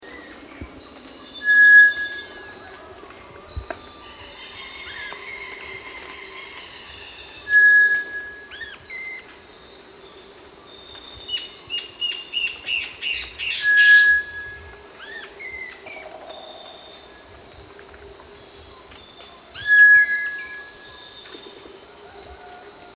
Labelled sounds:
Cinereous Tinamou (Crypturellus cinereus)
- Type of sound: song
- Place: Careiro, Amazonas, Brazil
- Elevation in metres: 20
- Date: 2020-07-10 06:30